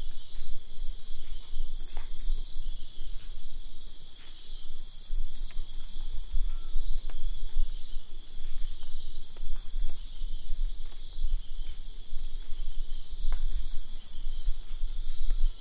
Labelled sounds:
Tropical Kingbird (Tyrannus melancholicus)
- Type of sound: song